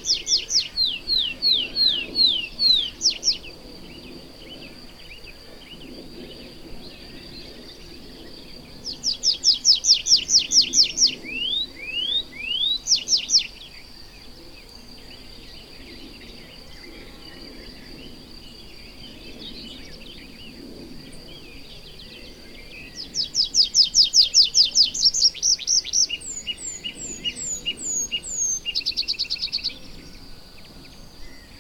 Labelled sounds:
Tree Pipit (Anthus trivialis)
- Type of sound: song